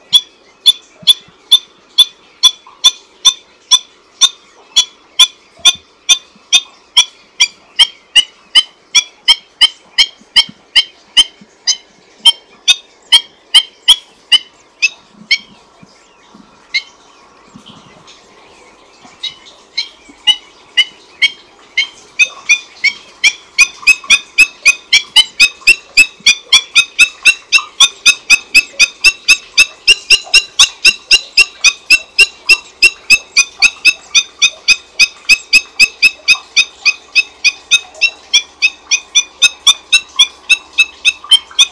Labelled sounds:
Black-winged Stilt (Himantopus himantopus)
- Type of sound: alarm call
- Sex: male
- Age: adult
- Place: Charron, Charente-Maritime, Nouvelle-Aquitaine, France
- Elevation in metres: 0
- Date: 2022-05-27 07:00